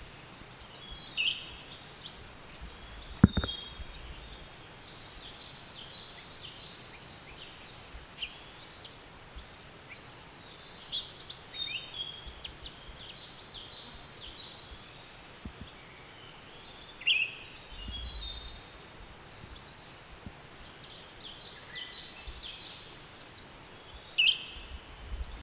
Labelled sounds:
Blue-winged Leafbird (Chloropsis moluccensis)
- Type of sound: call